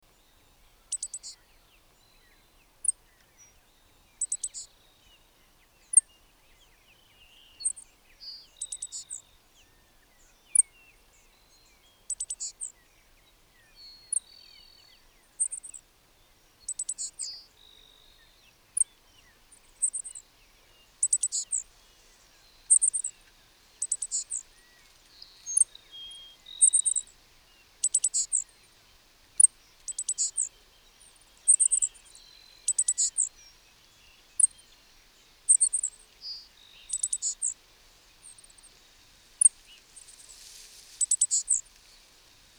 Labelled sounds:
Black-masked Finch (Coryphaspiza melanotis)
- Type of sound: song
- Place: Barba Azul Nature Reserve, Beni, Bolivia
- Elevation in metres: 150
- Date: 2014-09-12 06:30
- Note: song from the same bird as in XC200597, in response to playback